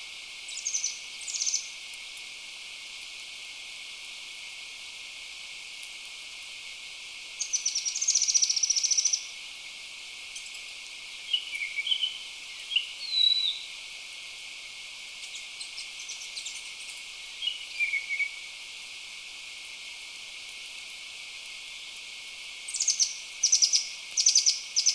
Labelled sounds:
Yellowhead (Mohoua ochrocephala)
- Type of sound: song